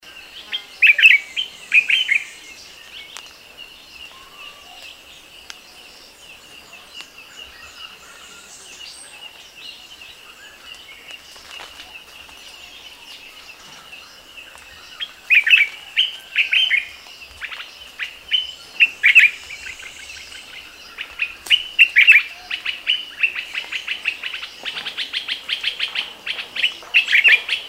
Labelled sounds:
Common Bulbul (Pycnonotus barbatus)
- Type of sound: call, song
- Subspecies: gabonensis
- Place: Mankon Sacred Forest, Mankon, Cameroon
- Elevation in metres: 1300
- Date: 2012-04-03
- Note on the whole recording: Several birds at the edge of the forest